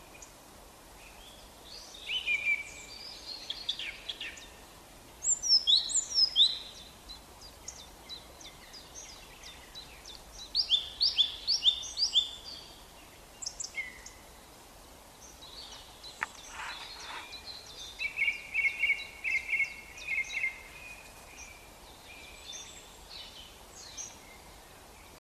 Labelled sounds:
Song Thrush (Turdus philomelos)
- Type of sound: song